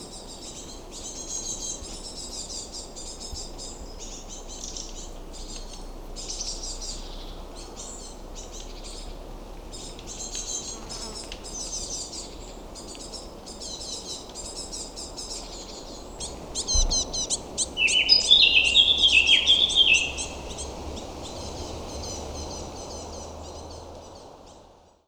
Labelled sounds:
Eurasian Blackcap (Sylvia atricapilla)
- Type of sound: song